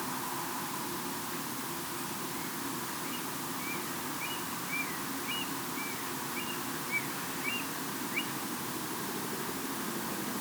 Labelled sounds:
Eurasian Stone-curlew (Burhinus oedicnemus)
- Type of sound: nocturnal flight call
- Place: Cuenca Alta del Manzanares (near Soto del Real), Madrid, Comunidad de Madrid, Spain
- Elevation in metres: 950
- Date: 2022-03-08 01:30